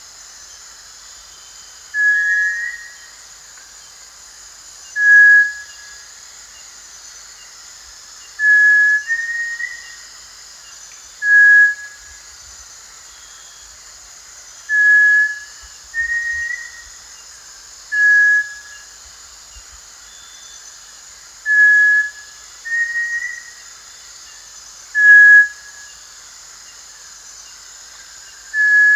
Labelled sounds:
Cinereous Tinamou (Crypturellus cinereus)
- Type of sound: song